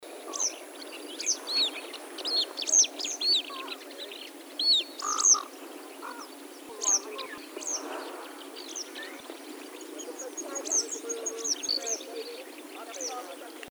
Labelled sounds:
Eastern Yellow Wagtail (Motacilla tschutschensis)
- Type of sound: flight call
- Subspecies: macronyx
- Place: Phnom Krom Marsh, nr Siem Reap, Cambodia
- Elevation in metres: 10
- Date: 2013-03-13 07:00